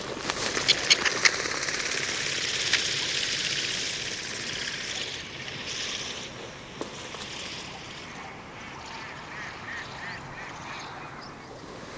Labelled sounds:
Grey Partridge (Perdix perdix)
- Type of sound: alarm call, flight call, wing beats
- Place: Marck, Pas-de-Calais, Hauts-de-France, France
- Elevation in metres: 0
- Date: 2020-10-03 14:00